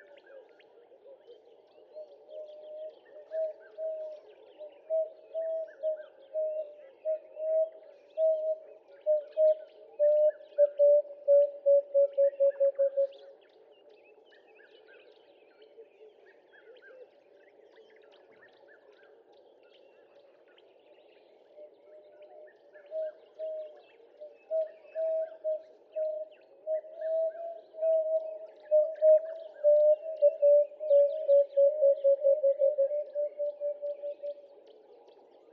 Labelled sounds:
Emerald-spotted Wood Dove (Turtur chalcospilos)
- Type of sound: song